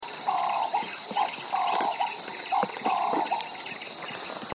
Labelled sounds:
Ring-necked Dove (Streptopelia capicola)
- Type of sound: song
- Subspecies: tropica
- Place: Lake Mburo National Park, Uganda
- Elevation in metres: 1300
- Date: 2014-01-18